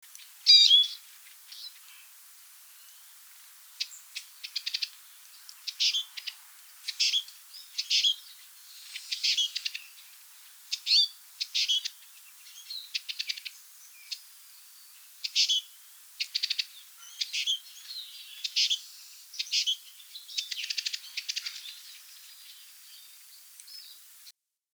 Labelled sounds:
Eurasian Siskin (Spinus spinus)
- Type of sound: call, social call and two other kinds of calls
- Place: Hofstetten (Leitenberg), Landsberg am Lech, Oberbayern, Bayern, Germany
- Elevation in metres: 700
- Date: 2019-01-19 11:25
- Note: beside the social call at the beginning series of very fast tettettett and a more uncommon call with two syllables (from 00:05)